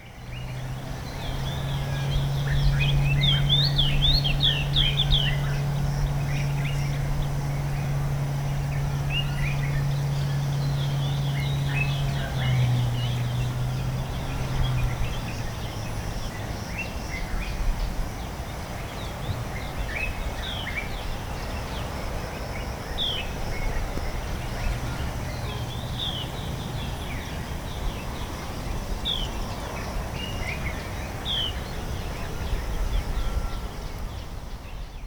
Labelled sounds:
Green White-eye (Zosterops stuhlmanni)
- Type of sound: call, song
- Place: Botanical Gardens Entebbe, Wakisso District, Uganda
- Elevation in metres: 1100
- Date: 2013-06-13 06:45
- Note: First singing, then calling (0:20 onwards); a second bird singing in the background